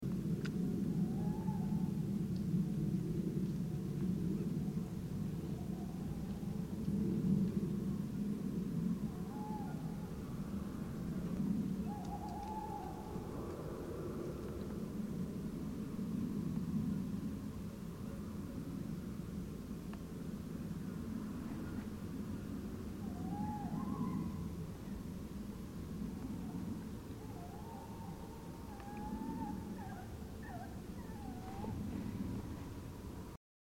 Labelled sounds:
Tawny Owl (Strix aluco)
- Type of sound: song
- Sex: male
- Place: Brénod, Ain, Auvergne-Rhône-Alpes, France
- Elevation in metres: 900
- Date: 2018-10-13 07:00